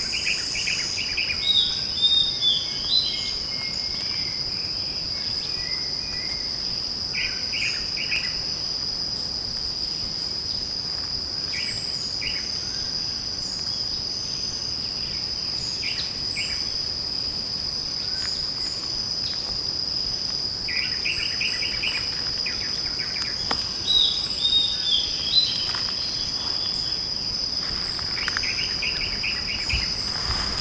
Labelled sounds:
Blue Manakin (Chiroxiphia caudata)
- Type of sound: song